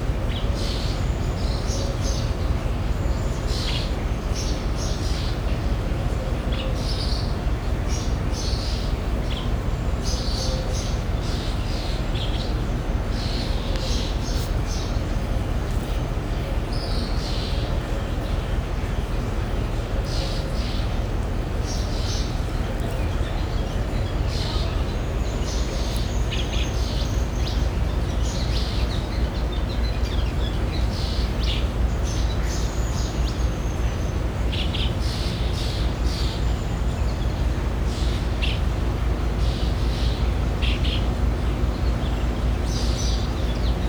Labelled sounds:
Palmchat (Dulus dominicus)
- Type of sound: call